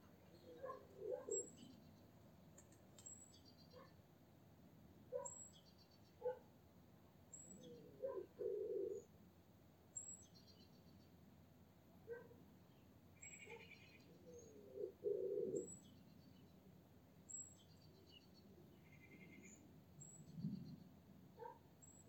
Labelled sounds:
Common Wood Pigeon (Columba palumbus)
- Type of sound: subsong